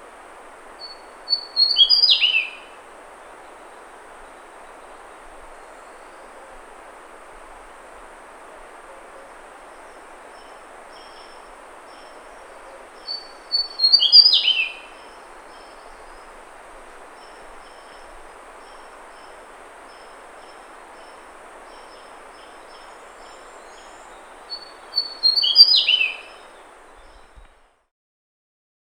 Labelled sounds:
Javan Tesia (Tesia superciliaris)
- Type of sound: song